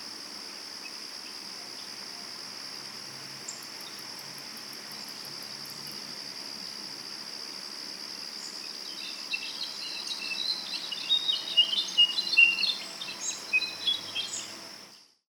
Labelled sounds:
Brown-backed Solitaire (Myadestes occidentalis)
- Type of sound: song